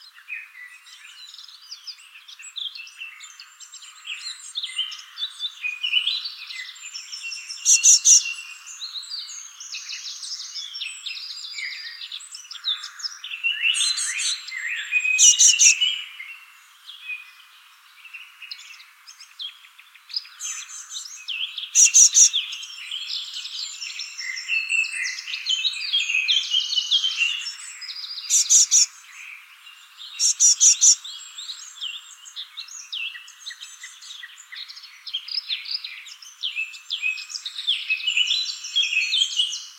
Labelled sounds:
Great Tit (Parus major)
- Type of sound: call